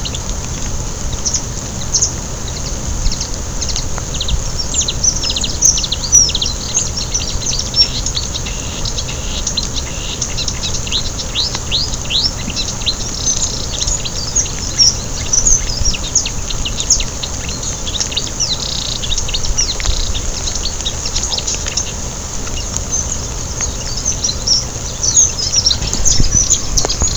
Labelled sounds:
Marsh Warbler (Acrocephalus palustris)
- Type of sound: song